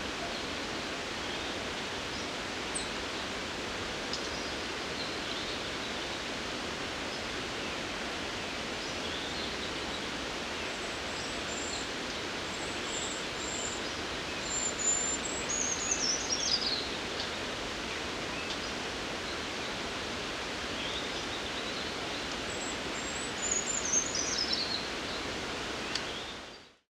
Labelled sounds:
Hodgson's Treecreeper (Certhia hodgsoni)
- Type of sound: song